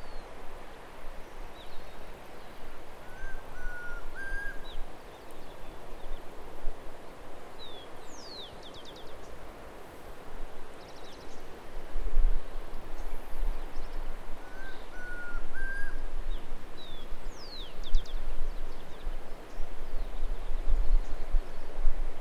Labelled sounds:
Chestnut-crowned Antpitta (Grallaria ruficapilla)
- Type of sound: song